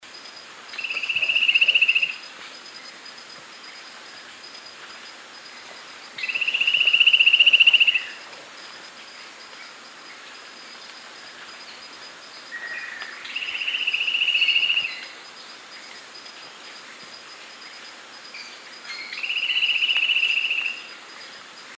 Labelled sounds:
Trilling Gnatwren (Ramphocaenus melanurus)
- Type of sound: song
- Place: Estação Ecológica de Murici, Murici, Alagoas, Brazil
- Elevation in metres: 580
- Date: 2002-10-10 06:31